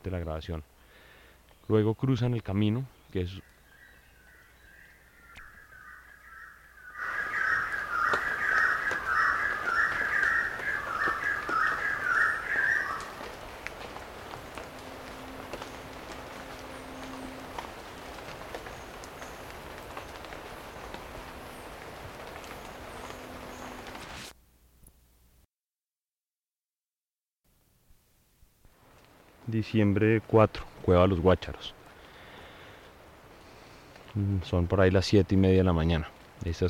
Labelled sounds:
Chestnut Wood Quail (Odontophorus hyperythrus)
- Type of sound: song